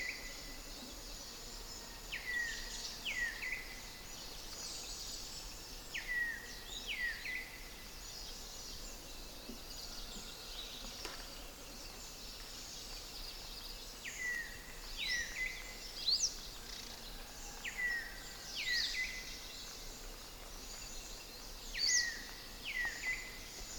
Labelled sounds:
African Emerald Cuckoo (Chrysococcyx cupreus)
- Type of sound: song